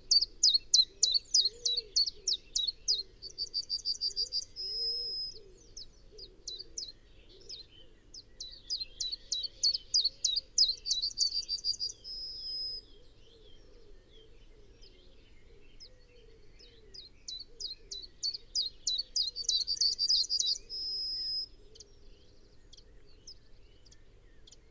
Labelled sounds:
Common Chiffchaff (Phylloscopus collybita)
- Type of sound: call